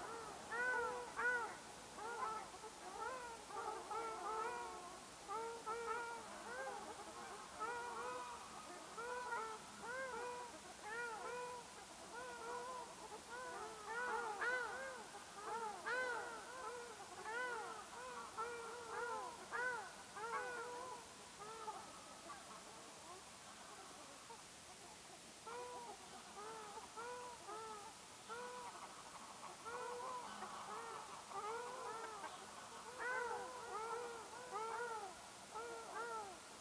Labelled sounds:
Ruddy Shelduck (Tadorna ferruginea)
- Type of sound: call